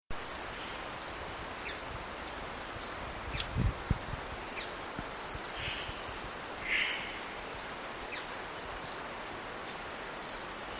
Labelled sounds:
Violet Sabrewing (Campylopterus hemileucurus)
- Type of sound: call
- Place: Finca Lerida, Chiriqui Province, Panama
- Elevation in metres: 1600
- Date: 2008-08-16 9:30
- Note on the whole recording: Possibly a lekking bird?